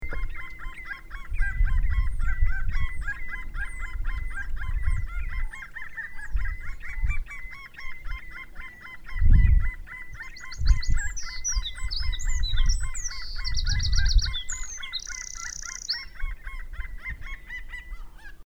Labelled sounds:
Common Gull (Larus canus)
- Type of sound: call
- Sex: female, male
- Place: Pier (near Virkie), Shetland Islands, Scotland, United Kingdom
- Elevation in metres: 0
- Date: 2020-05-04 14:30
- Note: Calls from pair during copulation; also song from Wren, and calls from Redshank